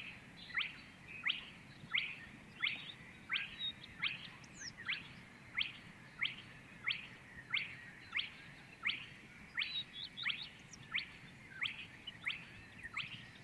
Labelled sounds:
Spotted Crake (Porzana porzana)
- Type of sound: song